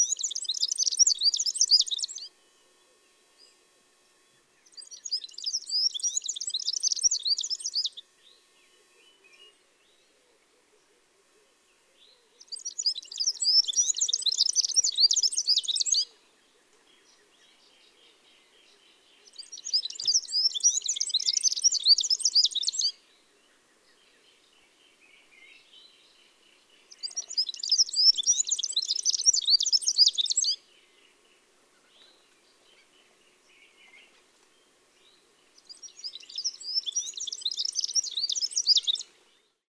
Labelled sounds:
Cape Canary (Serinus canicollis)
- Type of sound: song